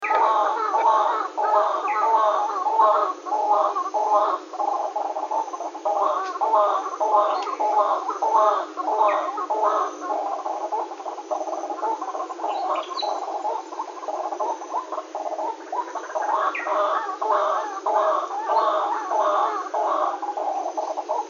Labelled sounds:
White-breasted Waterhen (Amaurornis phoenicurus)
- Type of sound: call, song
- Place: Aldona, North Goa, Goa, India
- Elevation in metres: 0
- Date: 2012-05-22 19:00